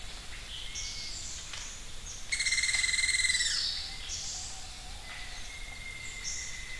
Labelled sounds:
Sepia-capped Flycatcher (Leptopogon amaurocephalus)